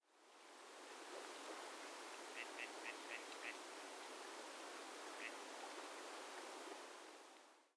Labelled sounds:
Gadwall (Mareca strepera)
- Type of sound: call
- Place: Gmina Milicz, milicki, Dolnośląskie, Poland
- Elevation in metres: 90
- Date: 2020-08-14 16:00